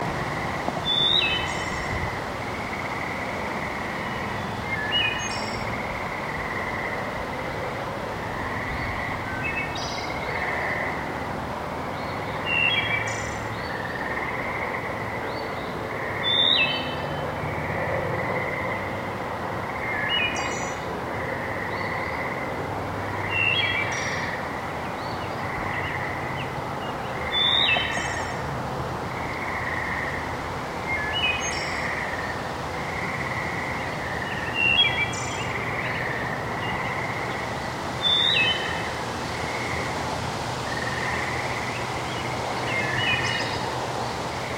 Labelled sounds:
Wood Thrush (Hylocichla mustelina)
- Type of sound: song
- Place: Quarry Road, Waterville, Kennebec County, Maine, United States
- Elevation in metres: 50
- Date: 2016-06-19 20:41